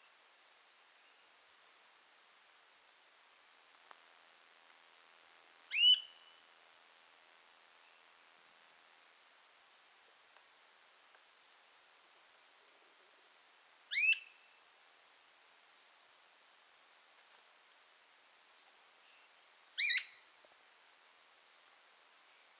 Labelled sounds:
Nutting's Flycatcher (Myiarchus nuttingi)
- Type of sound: call